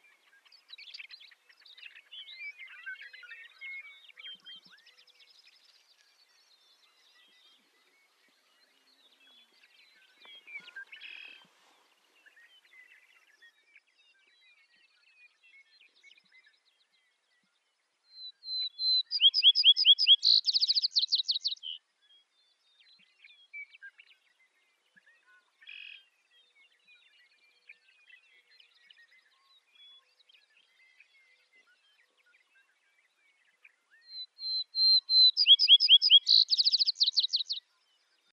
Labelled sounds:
Vesper Sparrow (Pooecetes gramineus)
- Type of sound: song